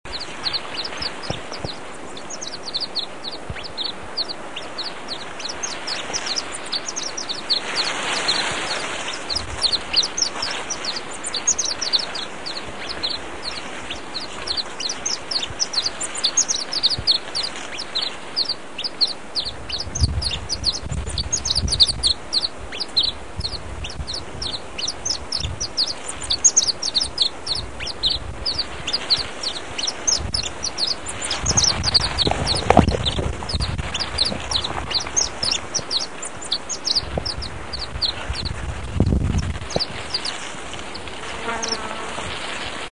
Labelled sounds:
Glossy Flowerpiercer (Diglossa lafresnayii)
- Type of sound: song
- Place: Rio Blanco, Majaz Mine, Piura, Peru
- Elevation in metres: 3000